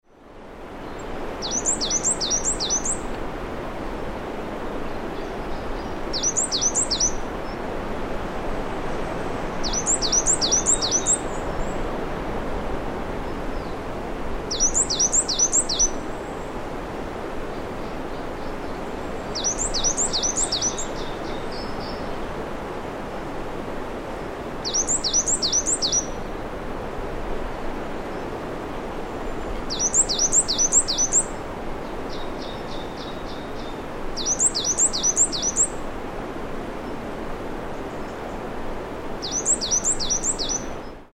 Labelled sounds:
Coal Tit (Periparus ater)
- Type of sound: song
- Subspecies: vieirae
- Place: Embalse da Fervenza. Brandomil, Zas, Galicia, Spain
- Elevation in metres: 340
- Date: 2021-03-13 13:00